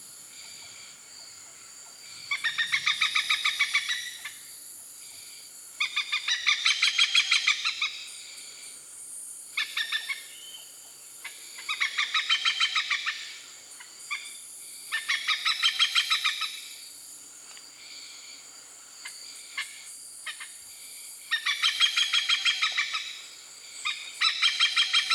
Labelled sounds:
Oriental Pied Hornbill (Anthracoceros albirostris)
- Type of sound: call